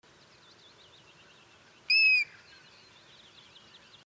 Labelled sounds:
European Golden Plover (Pluvialis apricaria)
- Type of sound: call
- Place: Teiliniemi, Kuusamo, Finland
- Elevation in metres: 260
- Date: 2008-06-05 06:14